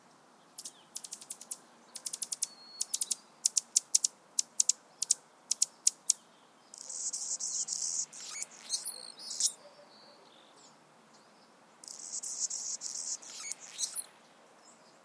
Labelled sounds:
Anna's Hummingbird (Calypte anna)
- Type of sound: call, song
- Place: Ventura, California, United States
- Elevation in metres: 90
- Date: 2012-12-23 10:15
- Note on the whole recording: Songs and calls from a male defending a hummingbird feeder, second cut of this bird (XC120842)